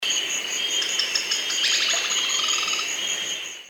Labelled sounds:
Black-and-white Tody-Flycatcher (Poecilotriccus capitalis)
- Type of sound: song
- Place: Serra dos Carajás. Grota Funda road, Brazil
- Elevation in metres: 240
- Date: 2005-10-28 10:49
- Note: Terra firme forest edge. Male, after playback